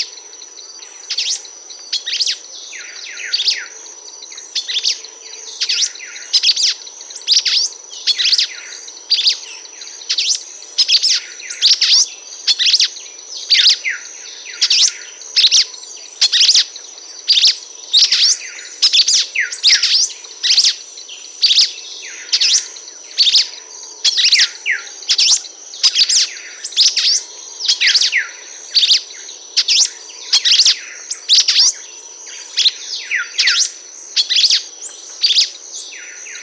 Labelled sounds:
Silver-beaked Tanager (Ramphocelus carbo)
- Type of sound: song